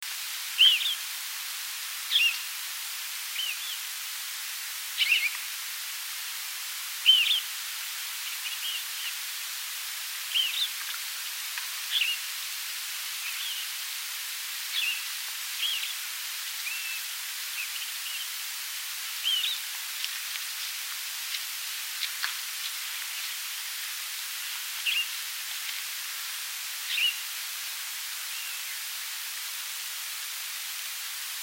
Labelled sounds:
Purple Finch (Haemorhous purpureus)
- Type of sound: song
- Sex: female
- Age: adult
- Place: William Finley NWR, Cabell Marsh Overlook, Benton County, Oregon, United States
- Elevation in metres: 90
- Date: 2019-02-17 13:36